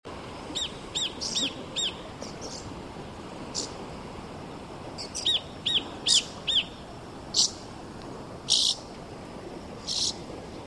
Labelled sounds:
Melanesian Kingfisher (Todiramphus tristrami)
- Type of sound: call
- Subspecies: alberti
- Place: Isaisao Resort near Suavanao, Isabel Province, Solomon Islands
- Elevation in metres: 40
- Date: 2014-09-17 07:00
- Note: Singing near the airstrip from Casuarinas